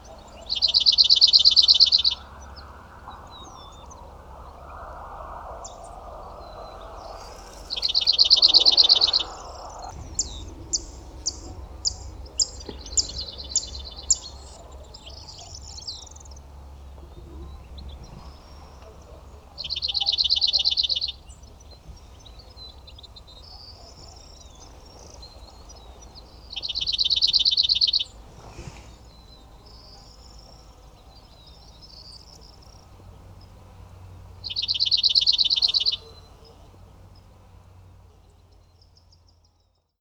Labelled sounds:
Cirl Bunting (Emberiza cirlus)
- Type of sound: song